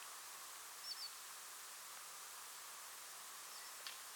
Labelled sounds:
Eurasian Coot (Fulica atra)
- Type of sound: flight call
- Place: Maarn, Utrechtse Heuvelrug, Utrecht, Netherlands
- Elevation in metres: 10
- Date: 2018-03-24 01:00